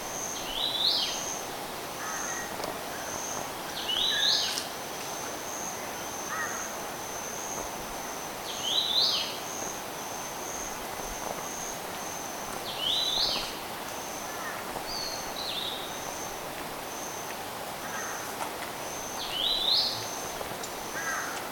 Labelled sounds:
Taiwan Yuhina (Yuhina brunneiceps)
- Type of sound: song
- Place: Nanheng, Taiwan
- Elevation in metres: 1000
- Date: 2020-04-13 04:30